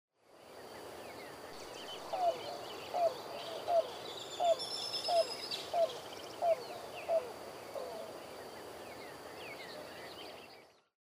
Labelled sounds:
Yellow-billed Cuckoo (Coccyzus americanus)
- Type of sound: song
- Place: San Ygnacio, Zapata Co, Texas, United States
- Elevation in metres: 90
- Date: 2015-05-10 09:38
- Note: heavy growth near river